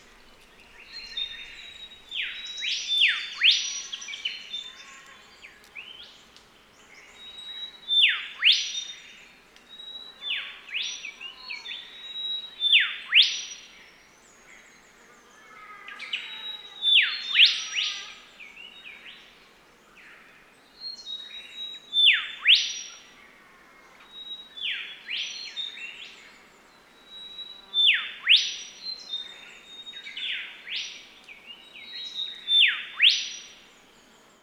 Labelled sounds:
Olive Whistler (Pachycephala olivacea)
- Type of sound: song